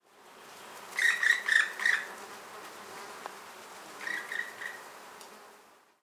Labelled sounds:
Black Woodpecker (Dryocopus martius)
- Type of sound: flight call
- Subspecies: martius
- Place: Saint-Julien-en-Beauchêne, Hautes-Alpes, Provence-Alpes-Côte d'Azur, France
- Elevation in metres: 1300
- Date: 2015-07-17 19:00
- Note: High-pass filter (750Hz, 6dB)